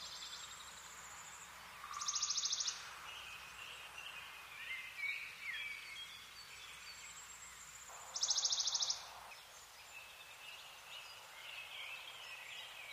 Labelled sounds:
Western Bonelli's Warbler (Phylloscopus bonelli)
- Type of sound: song